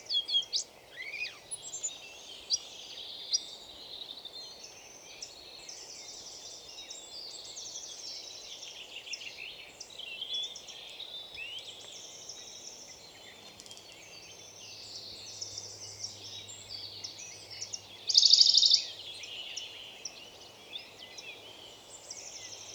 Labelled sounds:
European Pied Flycatcher (Ficedula hypoleuca)
- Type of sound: subsong